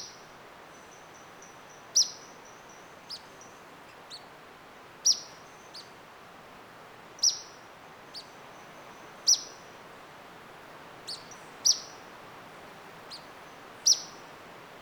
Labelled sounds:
Ornate Flycatcher (Myiotriccus ornatus)
- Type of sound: song